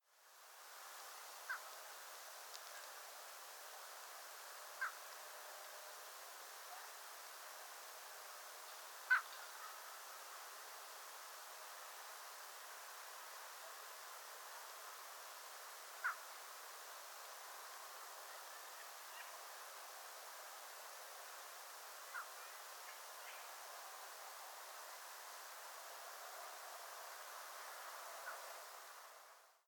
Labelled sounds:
Squacco Heron (Ardeola ralloides)
- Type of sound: nocturnal flight call
- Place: Tarnos, Landes, Nouvelle-Aquitaine, France
- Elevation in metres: 40
- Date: 2022-04-25 21:50